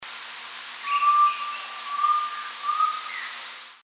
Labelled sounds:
Undulated Tinamou (Crypturellus undulatus)
- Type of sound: song
- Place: Cristalino Jungle Lodge, MT, Brazil
- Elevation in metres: 250
- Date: 1997-09-04 17:28